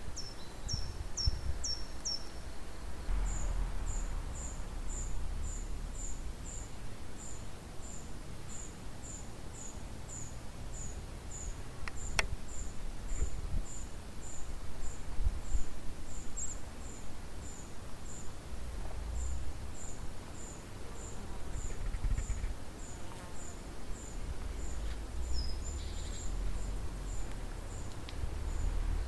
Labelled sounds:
Short-toed Treecreeper (Certhia brachydactyla)
- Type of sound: call